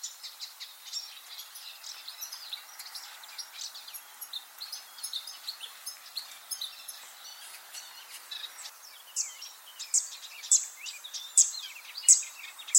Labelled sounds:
Eurasian Reed Warbler (Acrocephalus scirpaceus)
- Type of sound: song